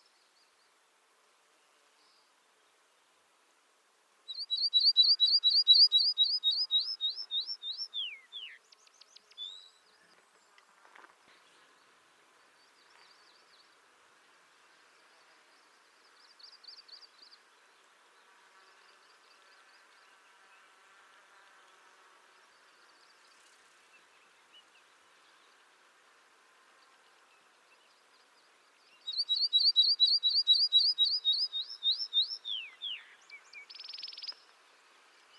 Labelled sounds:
Rosy Pipit (Anthus roseatus)
- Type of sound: song